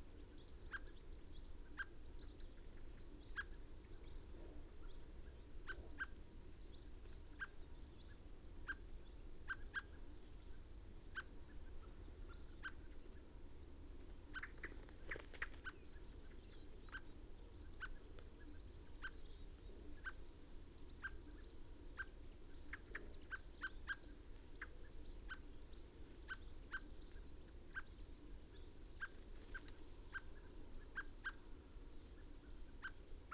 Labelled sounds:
Common Blackbird (Turdus merula)